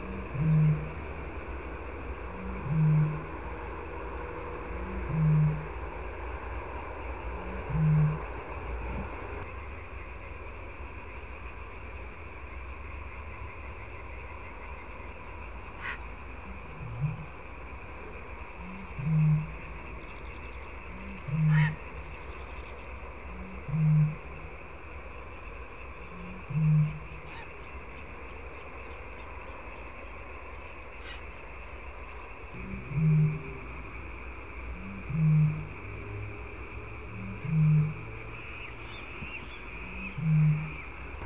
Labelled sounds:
Eurasian Bittern (Botaurus stellaris)
- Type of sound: song
- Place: Noyelles-sur-Mer, Somme, Nord-Pas-de-Calais Picardie, France
- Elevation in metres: 0
- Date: 2016-05-08 22:30
- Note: Telinga Pro 5. Best with headset. Gaps between "boum" cut. Bufo calamita in background and noise from a road with traffic :(